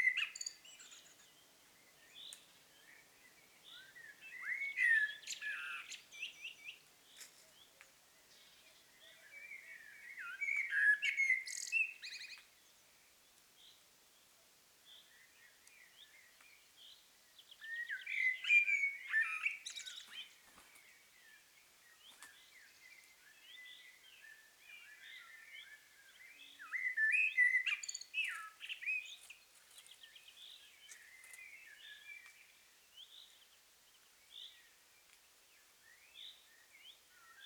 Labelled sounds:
Common Blackbird (Turdus merula)
- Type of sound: song